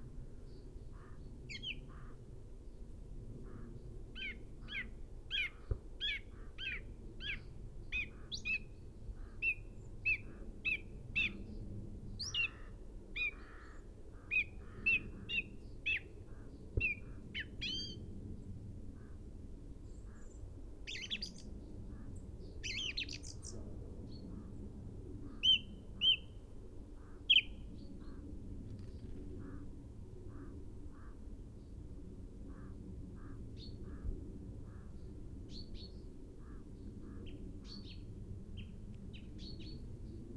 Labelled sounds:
Song Thrush (Turdus philomelos)
- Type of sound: song